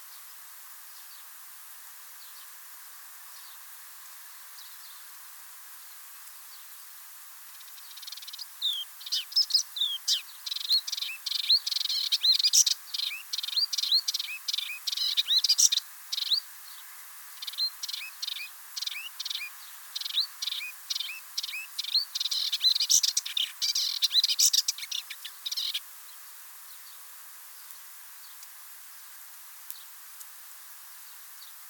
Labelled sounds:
Melodious Warbler (Hippolais polyglotta)